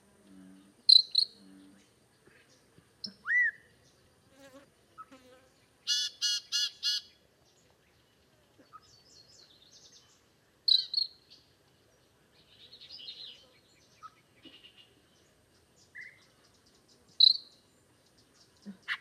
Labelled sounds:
Yellow-breasted Chat (Icteria virens)
- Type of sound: song